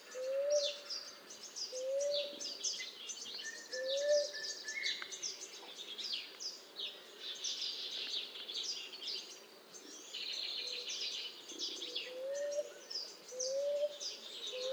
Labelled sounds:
Common Ground Dove (Columbina passerina)
- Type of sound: song